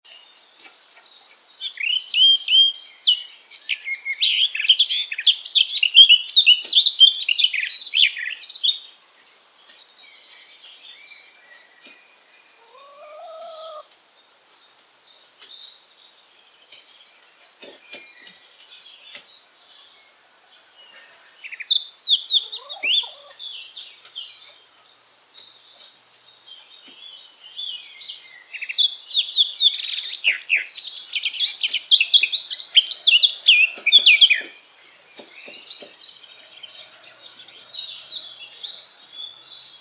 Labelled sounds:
Eurasian Blackcap (Sylvia atricapilla)
- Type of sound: song
- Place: Geel, Antwerpen, Vlaanderen, Belgium
- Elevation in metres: 20
- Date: 2018-04-14 12:00
- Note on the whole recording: All day present